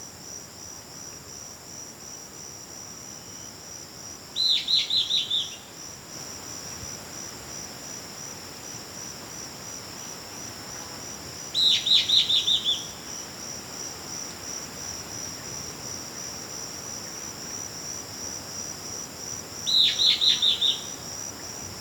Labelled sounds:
Euler's Flycatcher (Lathrotriccus euleri)
- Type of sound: call, song
- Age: adult
- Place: Plataforma, San Martin, Peru
- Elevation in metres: 1600
- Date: 2013-06-27 14:00